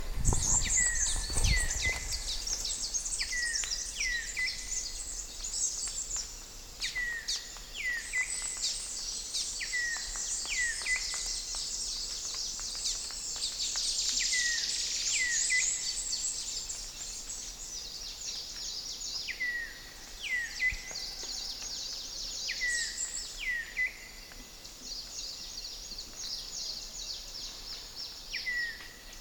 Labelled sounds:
African Emerald Cuckoo (Chrysococcyx cupreus)
- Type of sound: song
- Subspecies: insularum
- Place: Monte Cafe, Mé-Zóchi, São Tomé, Sao Tome
- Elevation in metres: 700
- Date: 2016-08-07 05:53
- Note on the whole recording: The song of a presumed island Bronze-naped Pigeon can be heard at around sec. 36 of the recording. (but probably not without headphones)